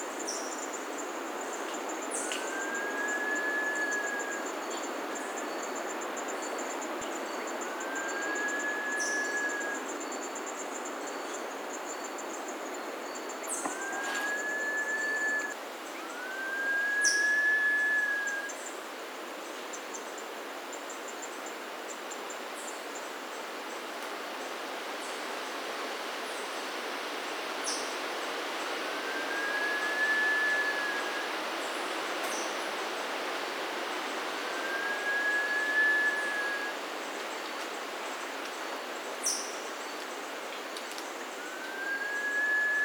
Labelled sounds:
Green-backed Kingfisher (Actenoides monachus)